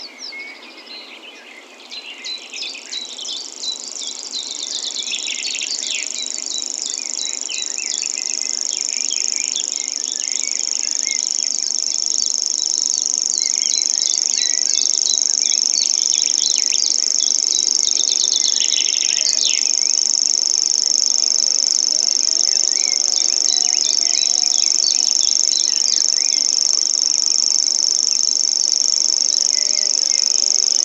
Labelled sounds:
Common Grasshopper Warbler (Locustella naevia)
- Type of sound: song
- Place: Buxières-sous-les-Côtes, Meuse, Grand Est, France
- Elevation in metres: 220
- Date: 2017-04-25 09:00